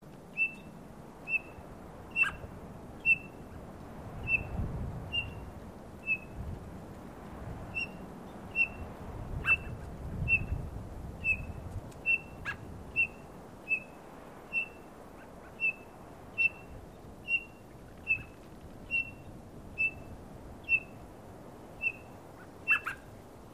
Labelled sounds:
Townsend's Solitaire (Myadestes townsendi)
- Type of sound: call
- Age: adult
- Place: Great Sand Dunes National Park campground, Alamosa County, Colorado, United States
- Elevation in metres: 2500
- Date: 2019-12-12 11:00
- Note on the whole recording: Calling bird perched in pinon pine at a distance of 25 feet from recordist